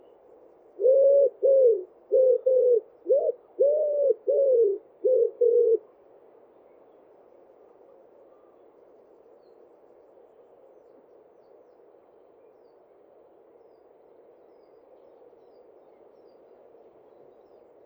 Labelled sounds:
Common Wood Pigeon (Columba palumbus)
- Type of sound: song
- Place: Saint-Vigor-d'Ymonville, Seine-Maritime, Normandie, France
- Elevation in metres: 10
- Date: 2020-06-03 19:01
- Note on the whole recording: Tascam DR05 - Dodotronic AOM5024L parabole. AUBandPass 516 Hz ± 500c